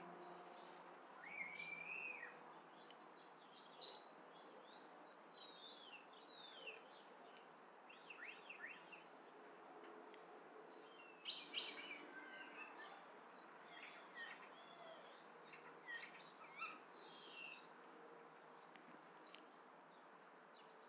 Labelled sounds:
Common Starling (Sturnus vulgaris)
- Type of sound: song